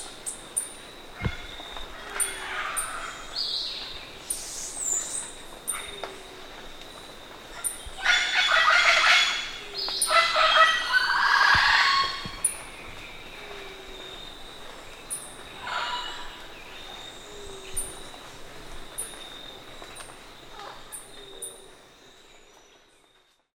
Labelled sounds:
St. Vincent Amazon (Amazona guildingii)
- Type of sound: call